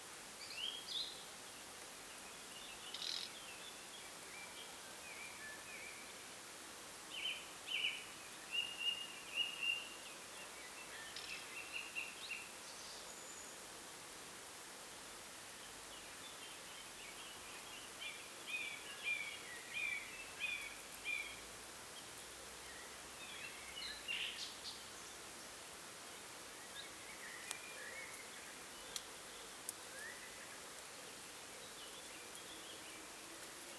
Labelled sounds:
Marsh Warbler (Acrocephalus palustris)